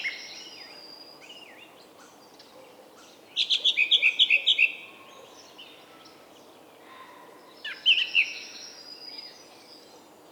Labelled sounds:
Song Thrush (Turdus philomelos)
- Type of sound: song